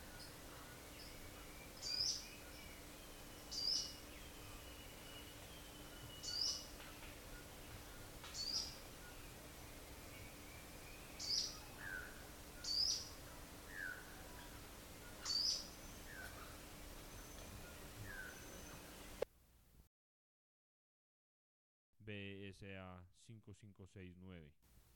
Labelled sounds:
Black-throated Antbird (Myrmophylax atrothorax)